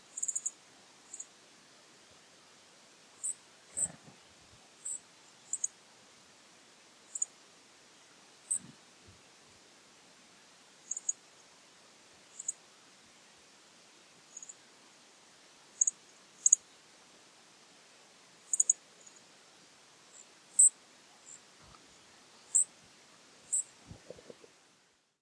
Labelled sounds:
Dark-eyed Junco (Junco hyemalis)